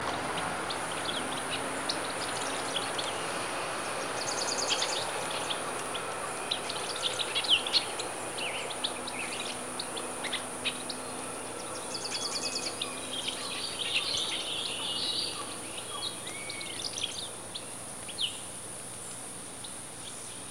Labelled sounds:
Elegant Euphonia (Chlorophonia elegantissima)
- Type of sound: song
- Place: El Naranjo area, San Luis Potosí, Mexico
- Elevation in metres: 200
- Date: 2000-06-06 11:00
- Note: ID certainty 100%. (Archiv. tape 104 side B track 24 seq. A)